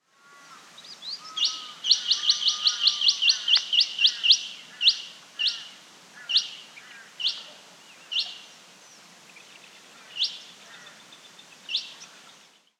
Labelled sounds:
Mulga Parrot (Psephotellus varius)
- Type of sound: call
- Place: Mount Gibson Sanctuary, Western Australia, Australia
- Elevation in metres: 340
- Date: 2017-08-04 07:00